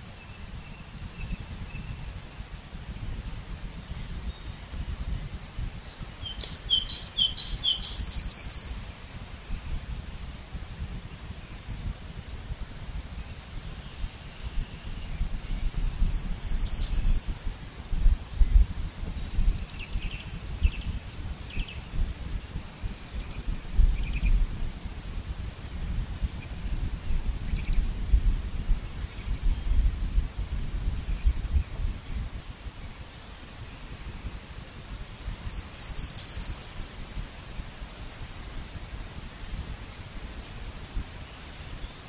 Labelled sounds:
Short-toed Treecreeper (Certhia brachydactyla)
- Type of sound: song